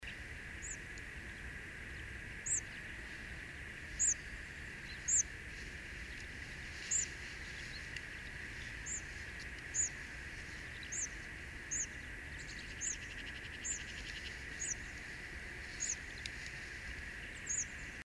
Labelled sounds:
Hawfinch (Coccothraustes coccothraustes)
- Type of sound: call
- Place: Augsburger Mullberg, Schwaben, Bayern, Germany
- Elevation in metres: 500
- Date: 2017-10-18 09:30
- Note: Editing: High-pass filter, cutoff frequency 2kHz, some amplification. Equipment: Olympus WS-822 digital recorder with Audio-technica ATR 6550 shotgun